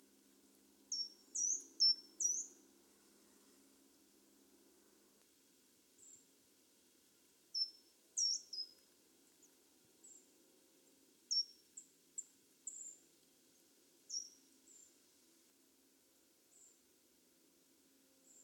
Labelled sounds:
Short-toed Treecreeper (Certhia brachydactyla)
- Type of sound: call, subsong
- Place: Arrondissement de Rambouillet (near Hermeray), Yvelines, Île-de-France, France
- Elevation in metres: 150
- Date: 2022-01-18 15:30
- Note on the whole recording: 3 birds calling together